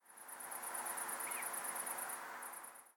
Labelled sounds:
Little Bittern (Ixobrychus minutus)
- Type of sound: nocturnal flight call
- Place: Gmina Pabianice (near Pabianice), Powiat pabianicki, Łódzkie, Poland
- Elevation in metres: 190
- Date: 2022-07-19 03:21
- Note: HPF NFC